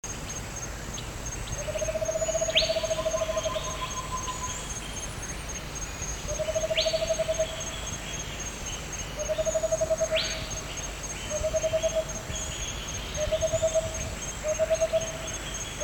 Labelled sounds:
Golden-whiskered Barbet (Psilopogon chrysopogon)
- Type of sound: call
- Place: Below the Gap, at base of Fraser's Hill, Pahang, Malaysia
- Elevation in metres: 780
- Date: 1982-10-26 18:00
- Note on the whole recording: In trees in deep valley below the road